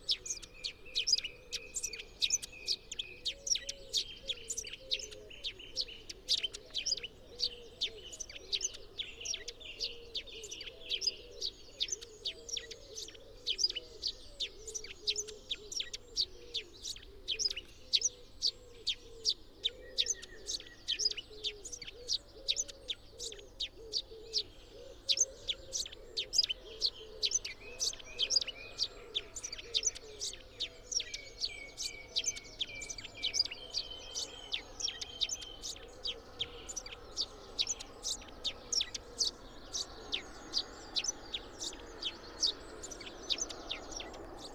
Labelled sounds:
Eurasian Tree Sparrow (Passer montanus)